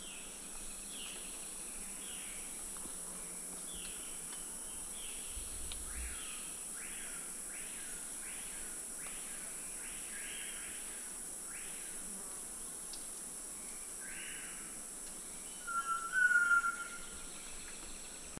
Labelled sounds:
Elusive Antpitta (Grallaria eludens)
- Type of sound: song